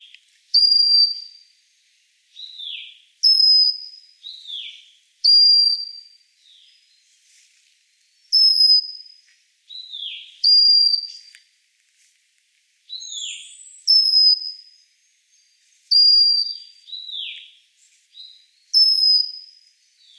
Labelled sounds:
Pygmy Cupwing (Pnoepyga pusilla)
- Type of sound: call
- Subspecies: harterti
- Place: Fraser's Hill, Pahang, Malaysia
- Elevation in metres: 1200
- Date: 2013-12-25 09:00